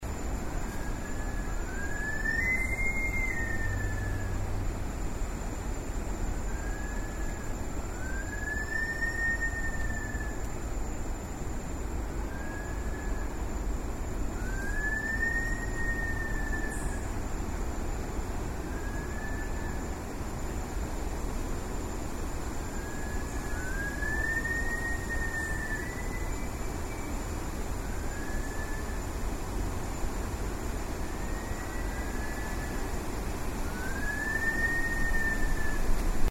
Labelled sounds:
Green-backed Kingfisher (Actenoides monachus)
- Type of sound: call
- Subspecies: monachus
- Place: Sulawesi: Tangkoko lowlands, Indonesia
- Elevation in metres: 5
- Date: 2011-08-26 18:00